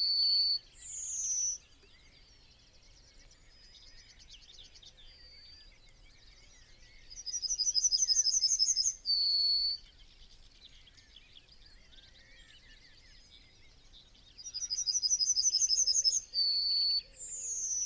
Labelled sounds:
Yellowhammer (Emberiza citrinella)